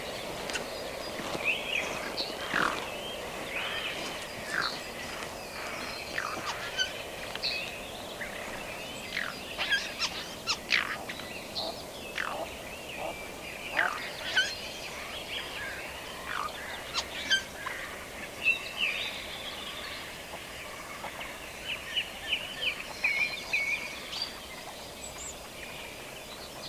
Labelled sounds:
Eurasian Jay (Garrulus glandarius)
- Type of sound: song
- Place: Kålsö NR, Mörkö, Stockholms län, Sweden
- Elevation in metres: 0
- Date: 2017-04-23 08:00
- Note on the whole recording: SNR 38dB(ISO/ITU)